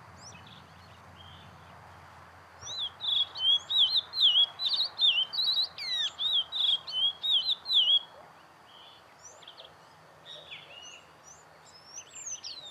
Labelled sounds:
Chestnut-bellied Seed Finch (Sporophila angolensis)
- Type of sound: song